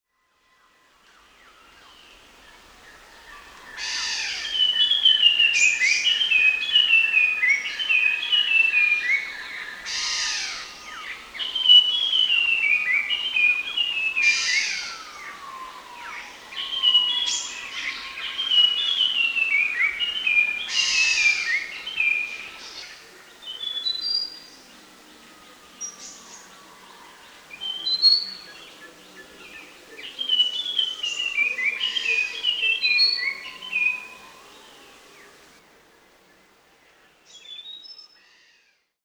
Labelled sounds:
Puff-throated Babbler (Pellorneum ruficeps)
- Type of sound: song
- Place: Seima Biodiversity Conservation Area, Cambodia
- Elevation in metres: 400